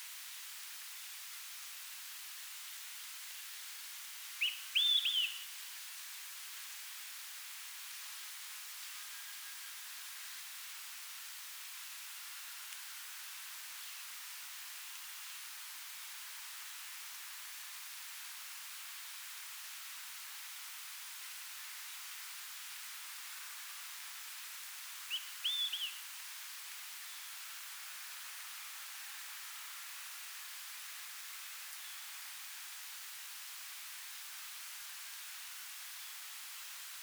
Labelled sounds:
Olive-sided Flycatcher (Contopus cooperi)
- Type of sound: song
- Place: Upper Klamath Lake, Moore Park, Klamath County, Oregon, United States
- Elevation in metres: 1300
- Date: 2022-06-06 13:34